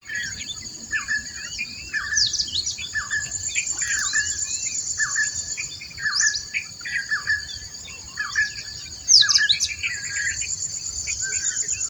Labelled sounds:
Red Spurfowl (Galloperdix spadicea)
- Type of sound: call
- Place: Bengaluru, Bangalore Urban, Karnataka, India
- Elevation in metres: 850
- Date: 2021-04-01 05:56
- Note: Normalized the recording to -3db